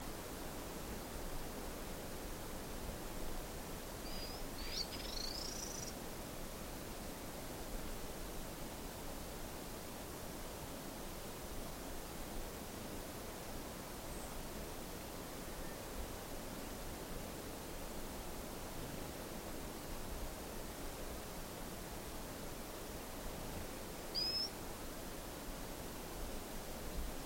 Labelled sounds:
White-banded Tyrannulet (Mecocerculus stictopterus)
- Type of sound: song
- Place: PNN Chingaza, sector Palacio, Colombia
- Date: 2005-07-04 16:47